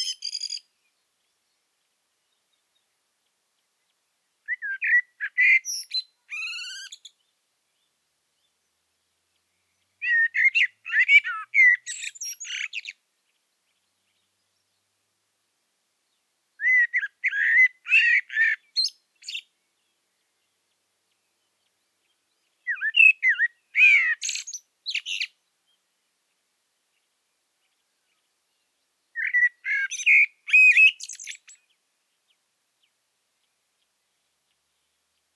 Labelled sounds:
Common Blackbird (Turdus merula)
- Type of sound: song